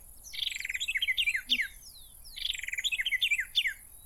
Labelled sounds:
White-rumped Tanager (Cypsnagra hirundinacea)
- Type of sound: song
- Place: Botucatu, São Paulo, Brazil
- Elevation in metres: 850
- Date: 2018-10-05 10:30